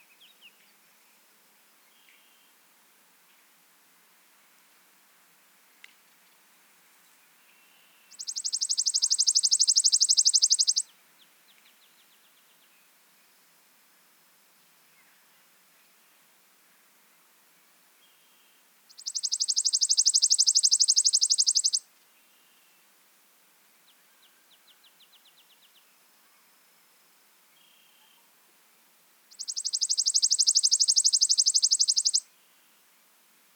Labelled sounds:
Chipping Sparrow (Spizella passerina)
- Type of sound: song